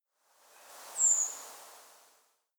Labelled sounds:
Redwing (Turdus iliacus)
- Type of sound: flight call, nocturnal flight call
- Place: Hov, Uppsala, Uppsala län, Sweden
- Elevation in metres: 30
- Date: 2021-10-14 03:36